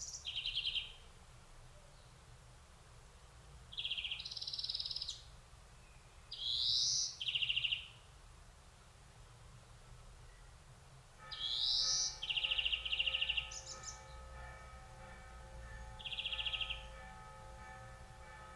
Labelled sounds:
European Greenfinch (Chloris chloris)
- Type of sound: song